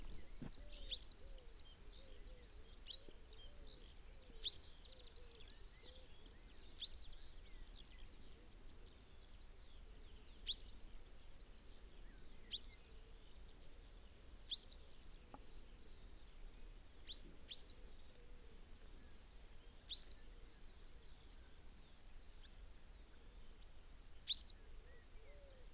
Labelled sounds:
Western Yellow Wagtail (Motacilla flava)
- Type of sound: call, flight call
- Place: Ryedale District (near West Heslerton), North Yorkshire, England, United Kingdom
- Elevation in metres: 160
- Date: 2021-06-26 06:50